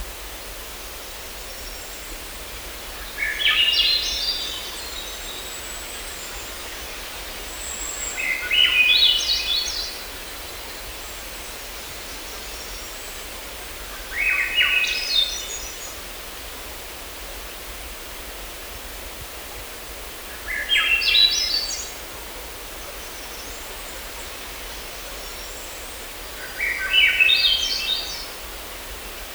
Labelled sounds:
Swainson's Thrush (Catharus ustulatus)
- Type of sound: song